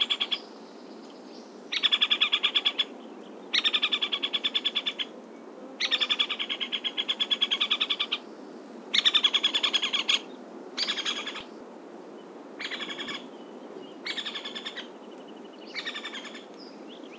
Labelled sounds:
Hairy Woodpecker (Leuconotopicus villosus)
- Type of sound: call